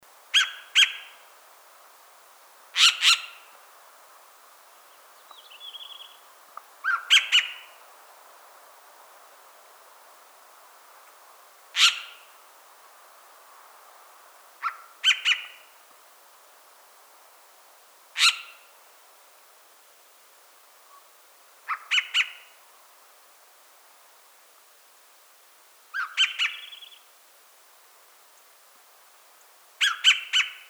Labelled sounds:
Siberian Jay (Perisoreus infaustus)
- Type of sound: call
- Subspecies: sibericus
- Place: Erdene, Ulaanbaatar (approx location), Mongolia
- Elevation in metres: 2000
- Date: 2019-05-21 09:14